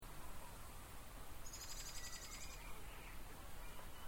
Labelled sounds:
Common Blackbird (Turdus merula)
- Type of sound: call
- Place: Netherlands Groenwier, Merenwijk, Leiden, Netherlands
- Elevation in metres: -3
- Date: 2009-07-05 18:00